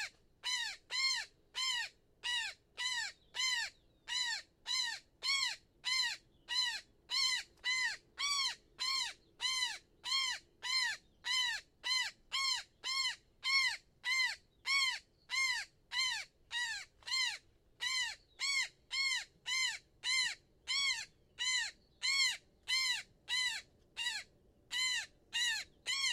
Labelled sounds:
Brown Jay (Psilorhinus morio)
- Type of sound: call